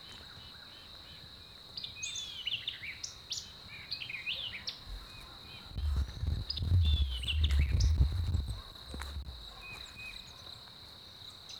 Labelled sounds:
White-eyed Vireo (Vireo griseus)
- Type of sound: call